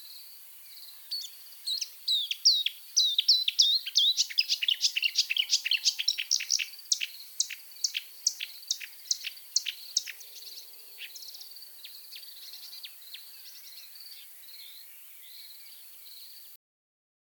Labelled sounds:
Marsh Warbler (Acrocephalus palustris)
- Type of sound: song